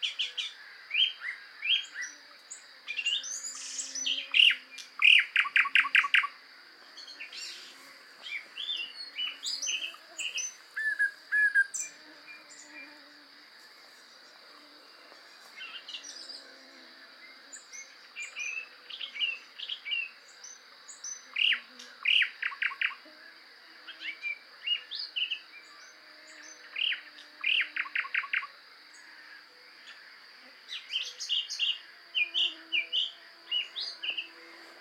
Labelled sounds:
Thrush Nightingale (Luscinia luscinia)
- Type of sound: song